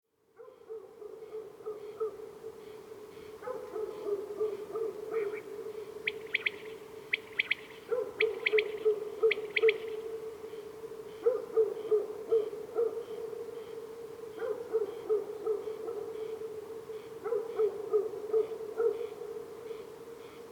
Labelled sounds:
Common Quail (Coturnix coturnix)
- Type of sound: song
- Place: Kyyränkylä, Saarijärvi, Central Finland, Finland
- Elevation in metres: 140
- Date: 2007-07-13 06:00